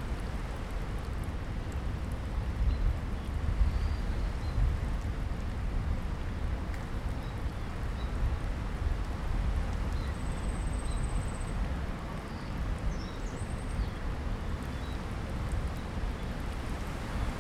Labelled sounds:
Yellow-faced Grassquit (Tiaris olivaceus)
- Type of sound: song